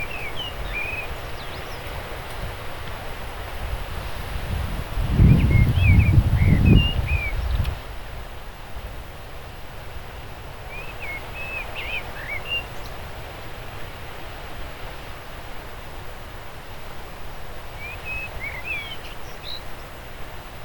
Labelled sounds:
Common Blackbird (Turdus merula)
- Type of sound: song